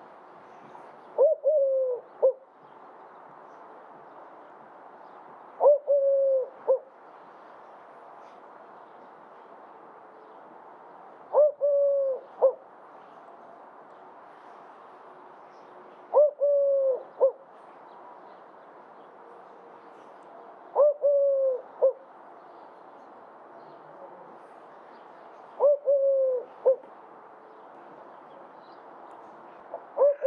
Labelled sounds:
Eurasian Collared Dove (Streptopelia decaocto)